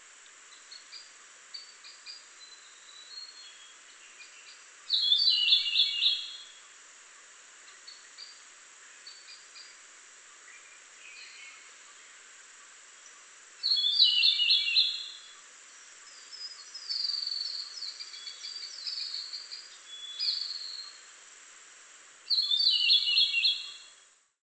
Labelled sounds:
Puff-backed Bulbul (Euptilotus eutilotus)
- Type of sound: song